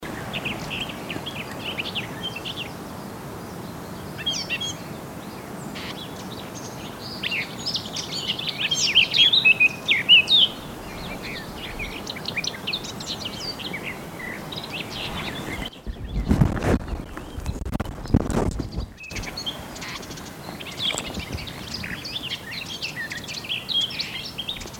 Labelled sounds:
Red-backed Shrike (Lanius collurio)
- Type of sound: imitation, song
- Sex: male
- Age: adult
- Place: Hallands Väderö, Sweden
- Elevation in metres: 5
- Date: 2020-05-15 13:14
- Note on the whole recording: Blackcap imitation. Same individual as no. 559158